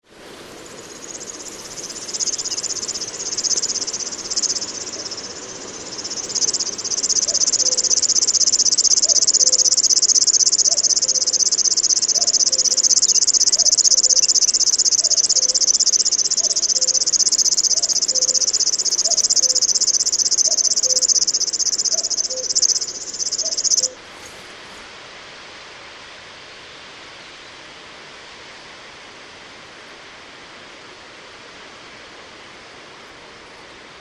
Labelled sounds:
River Warbler (Locustella fluviatilis)
- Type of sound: song
- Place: Šilutės seniūnija (near Sausgalviai), Lithuania
- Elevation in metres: 0
- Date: 2022-05-28 10:16